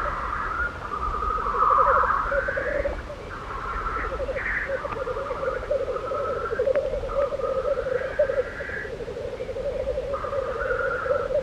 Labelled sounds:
Black Grouse (Lyrurus tetrix)
- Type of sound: song